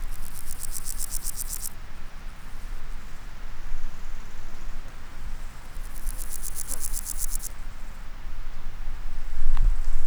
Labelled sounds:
Meadow Grasshopper (Pseudochorthippus parallelus)
- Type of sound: calling song
- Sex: male
- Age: adult
- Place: Arrondissement de Vichy (near Le Breuil), Allier, Auvergne-Rhône-Alpes, France
- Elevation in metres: 320
- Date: 2023-09-08 15:30